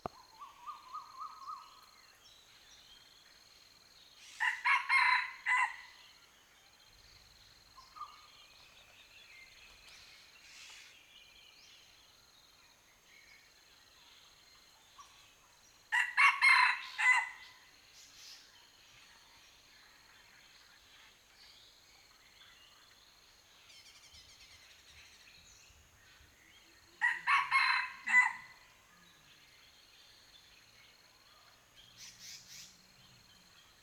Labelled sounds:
Red Junglefowl (Gallus gallus)
- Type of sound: song
- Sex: male
- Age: adult
- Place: eBird hotspot: Baan Maka Nature Lodge, Kaeng Krachan, Thailand
- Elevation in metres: 130
- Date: 2023-02-12 08:28